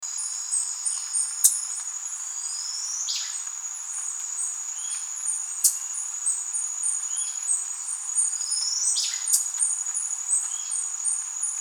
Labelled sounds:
Orange-billed Sparrow (Arremon aurantiirostris)
- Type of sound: call
- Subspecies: occidentalis
- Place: Lower Valle de Anchicaya, off Valle del Cauca, Colombia
- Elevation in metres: 600
- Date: 2017-09-17 07:28
- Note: Bird very low in bushes, three "tsik" calls, potentially even alarm calls. Tooth-billed Hummingbird (XC388001) in the background. Not entirely sure that song phrase at 3.0s and 9.0s is indeed Setophaga pitiayumi